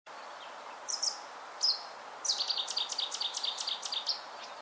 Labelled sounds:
Cetti's Warbler (Cettia cetti)
- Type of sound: song
- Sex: male
- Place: paseo de san juan de aznalfarache, sevilla, andalucía, Spain
- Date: 2015-04-11